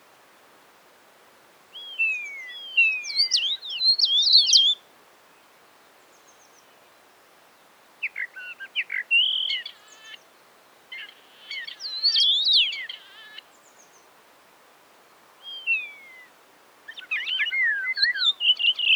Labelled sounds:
Common Starling (Sturnus vulgaris)
- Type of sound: song